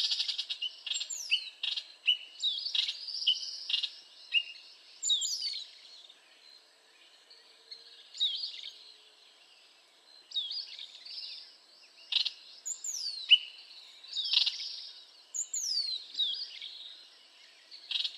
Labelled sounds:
Streak-backed Oriole (Icterus pustulatus)
- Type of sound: dawn song